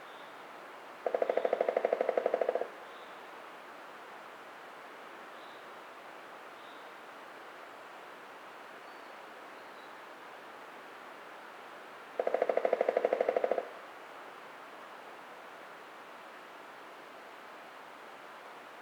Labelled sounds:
Eurasian Three-toed Woodpecker (Picoides tridactylus)
- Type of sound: alarm call, drumming
- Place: Rozsypaniec, Gmina Lutowiska, Bieszczady County, Podkarpackie, Poland
- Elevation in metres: 1000
- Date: 2020-05-13 15:15